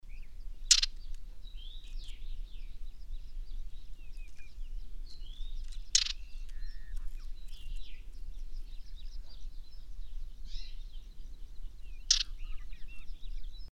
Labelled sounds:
Lesser Whitethroat (Curruca curruca)
- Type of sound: call
- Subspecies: blythi
- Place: Erdenesant, Mongolia
- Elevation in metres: 1430
- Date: 2013-05-23 07:28